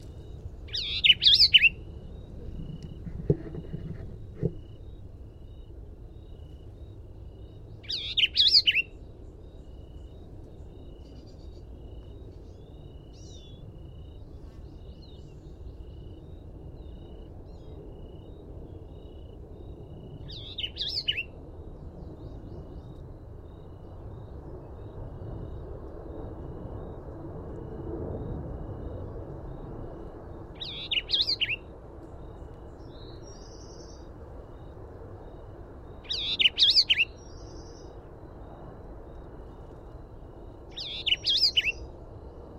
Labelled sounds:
Slaty Vireo (Vireo brevipennis)
- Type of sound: song
- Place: Montealbán, Santa María Atzompa, Oaxaca, Mexico
- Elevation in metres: 1900
- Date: 2015-06-26 09:30
- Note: the bird you listen is the bird you see. Plane in noise background Wildtronics